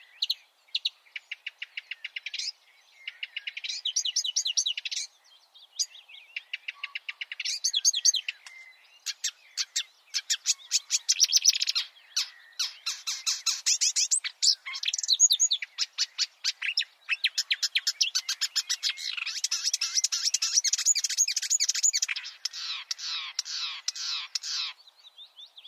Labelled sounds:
Marsh Warbler (Acrocephalus palustris)
- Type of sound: song